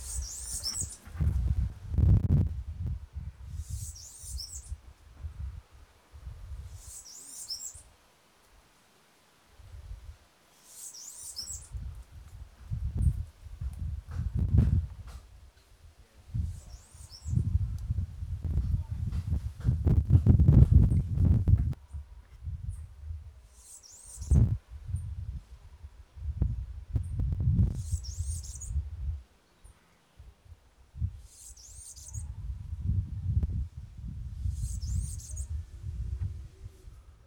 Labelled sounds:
Bananaquit (Coereba flaveola)
- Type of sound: call, song
- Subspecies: bartholemica
- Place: Windwardside, Saba, Netherlands
- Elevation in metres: 420
- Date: 2013-02-23 14:15
- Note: Typical song. Recorded in large Ficus hedge at the Goodman's/ Daphne Cottage. Bird also moved somewhat, foraging while singing during recording. Volume also slightly adjusted while recording due to wind